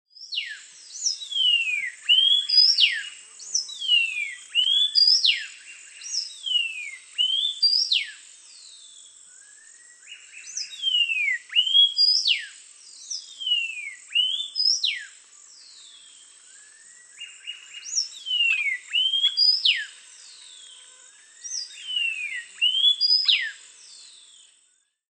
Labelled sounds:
Coraya Wren (Pheugopedius coraya)
- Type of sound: song
- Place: Mozeskreek area, W Suriname, Suriname
- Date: 2014-03-09 16:00